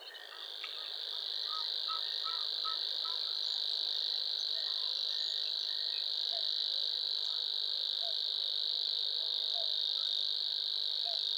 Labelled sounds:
Savi's Warbler (Locustella luscinioides)
- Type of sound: song
- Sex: male
- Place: Westbroek, De Bilt, Utrecht, Netherlands
- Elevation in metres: 0
- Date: 2021-05-28 22:02